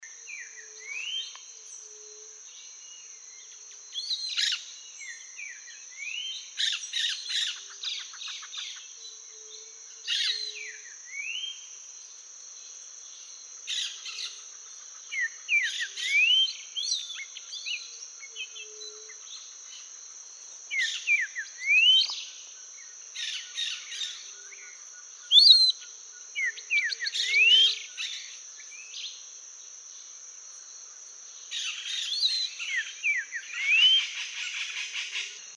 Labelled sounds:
Cinnamon-bellied Saltator (Saltator grandis)
- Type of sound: song
- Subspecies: hesperis
- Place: Paval, Chiapas, Mexico
- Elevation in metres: 500
- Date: 2015-03-29 08:30